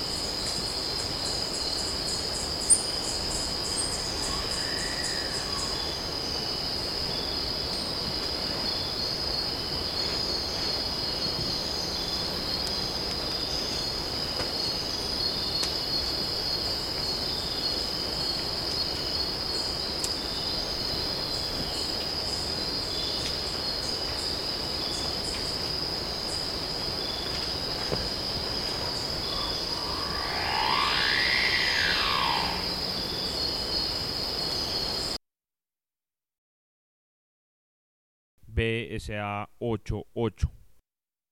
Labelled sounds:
Wattled Guan (Aburria aburri)
- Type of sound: song